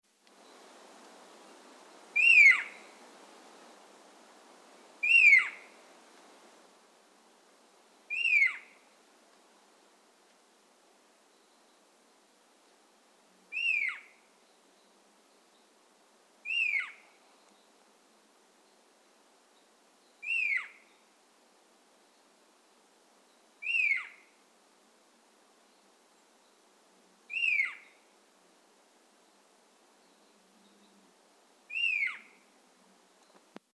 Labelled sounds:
Ocellated Tapaculo (Acropternis orthonyx)
- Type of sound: call
- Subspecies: orthonyx
- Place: Finca La Carbonera (canon del rio Toche), Tolima, Colombia
- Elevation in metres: 2800
- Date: 1998-06-10 06:46